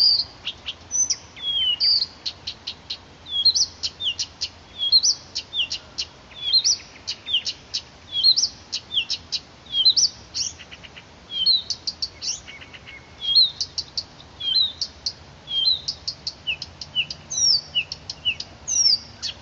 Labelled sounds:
Blyth's Reed Warbler (Acrocephalus dumetorum)
- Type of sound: song